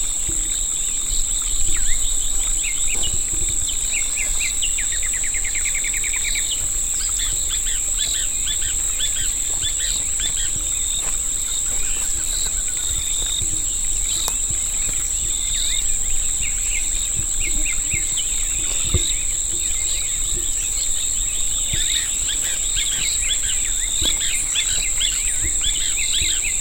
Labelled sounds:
Black-striped Sparrow (Arremonops conirostris)
- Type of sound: song